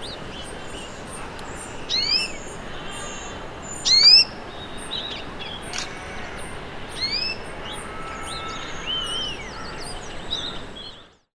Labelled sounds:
Pink-browed Rosefinch (Carpodacus rodochroa)
- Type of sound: call